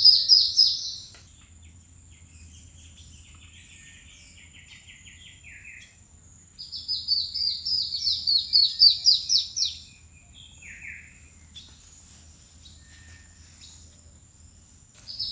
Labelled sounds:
Black-throated Antbird (Myrmophylax atrothorax)
- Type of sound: song